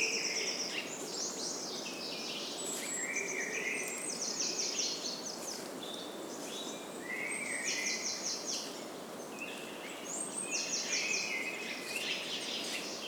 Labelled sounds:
Common Wood Pigeon (Columba palumbus)
- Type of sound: song